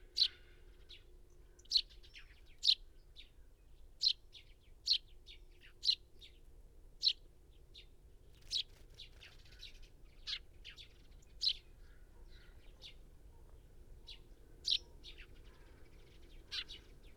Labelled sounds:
Eurasian Tree Sparrow (Passer montanus)
- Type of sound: call